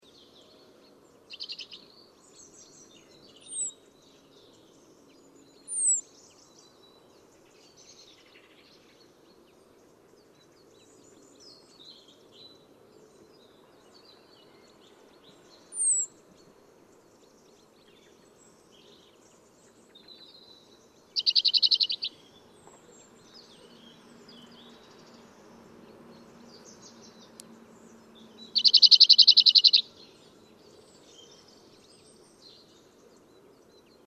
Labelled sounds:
Cirl Bunting (Emberiza cirlus)
- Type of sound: alarm call, song
- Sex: male
- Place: Esparreguera, Baix Llobregat, Catalunya, Spain
- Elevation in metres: 240
- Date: 2020-10-31 10:00